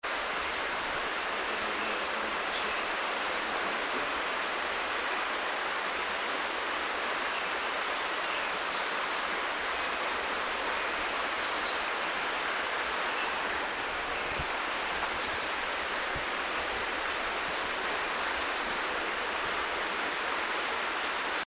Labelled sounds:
Charming Hummingbird (Polyerata decora)
- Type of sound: song
- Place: Bosque del Rio Tigre Lodge, Osa Peninsula, Costa Rica
- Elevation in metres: 100
- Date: 2012-07-02
- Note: Lekking male though as it was the only one here it wasn't much of a lek!